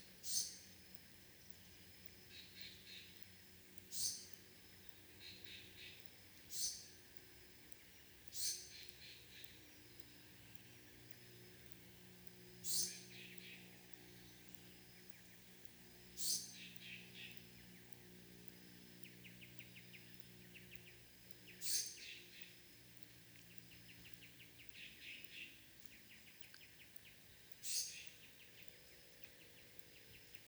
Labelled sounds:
Black-cheeked Gnateater (Conopophaga melanops)
- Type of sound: call